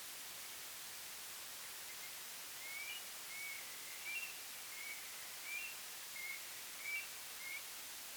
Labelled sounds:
Eurasian Stone-curlew (Burhinus oedicnemus)
- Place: Arrondissement de Lisieux (near Petiville), Calvados, Normandie, France
- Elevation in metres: 20
- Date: 2022-04-16 00:30
- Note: 0:00